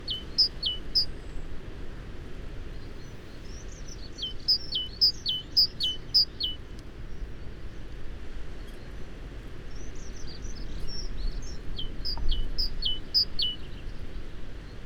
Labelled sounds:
Great Tit (Parus major)
- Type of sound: song
- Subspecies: newtoni
- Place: Ryedale District (near Helperthorpe), North Yorkshire, England, United Kingdom
- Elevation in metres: 80
- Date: 2018-03-15 05:23
- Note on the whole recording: Great tit song ... not filtered ... parabolic ... background noise ... a wee bit windy